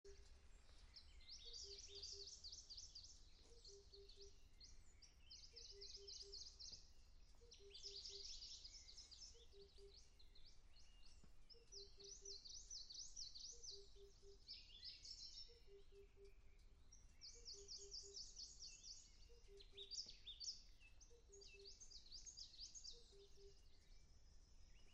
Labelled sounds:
Himalayan Cuckoo (Cuculus saturatus)
- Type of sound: call
- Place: Erlang, Sichuan, China
- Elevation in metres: 2400
- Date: 2016-06-07 07:30